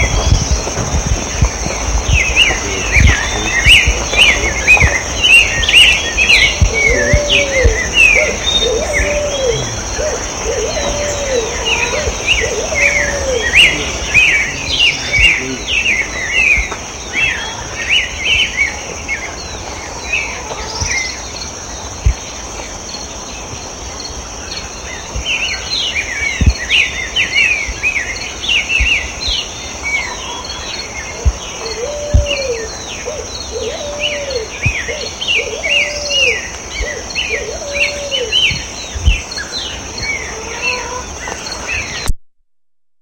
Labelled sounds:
Maranon Pigeon (Patagioenas oenops)
- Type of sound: song